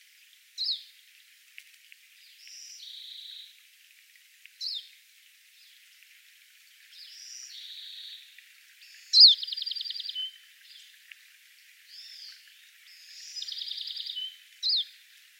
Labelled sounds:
Painted Whitestart (Myioborus pictus)
- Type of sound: call
- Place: Pinnacles Trail, Big Bend NP, Brewster Co. TX, United States
- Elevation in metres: 1600
- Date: 2015-03-27 08:30